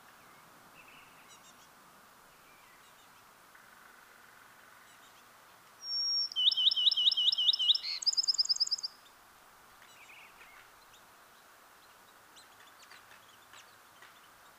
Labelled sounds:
Bachman's Sparrow (Peucaea aestivalis)
- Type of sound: song